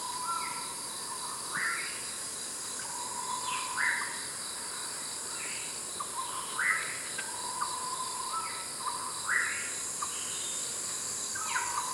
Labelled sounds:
Taiwan Scimitar Babbler (Pomatorhinus musicus)
- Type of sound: call
- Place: Zhongliao Township, Taiwan
- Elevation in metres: 600
- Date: 2020-04-15 08:30